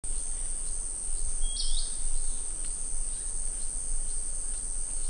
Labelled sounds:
Forest Elaenia (Myiopagis gaimardii)
- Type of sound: song
- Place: Complexo do Belmont, Porto Velho, Rondônia, Brazil
- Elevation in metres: 100
- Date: 2015-10-10 10:38
- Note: Gravação feita durante o Big Day Brasil. Registro feito na margem direita do Rio Madeira